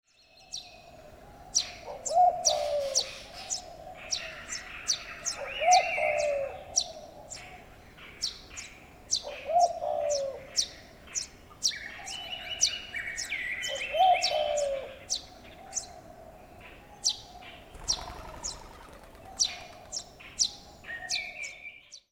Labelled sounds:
Spotted Dove (Spilopelia chinensis)
- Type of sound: song
- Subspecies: chinensis
- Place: Tianlin Community, Shanghai, China
- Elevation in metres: 10
- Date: 2022-05-12 06:00
- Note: Sony PCM-D10 0:17 wing beats